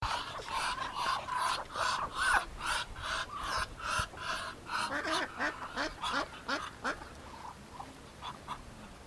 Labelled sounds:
Muscovy Duck (Cairina moschata)
- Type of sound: song? quick breathing?
- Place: Guatapé, Antioquia, Colombia
- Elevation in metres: 1900
- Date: 2014-01-07 15:08
- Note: Domestic type